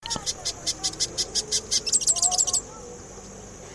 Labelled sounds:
Red-chested Sunbird (Cinnyris erythrocercus)
- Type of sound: song
- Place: Lake Victoria Serena Resort, Kyadondo, Mpigi, Central Region, Uganda
- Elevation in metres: 1200
- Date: 2012-12-18 07:00
- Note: Common Sunbird in gardens and along the shore of Lake Victoria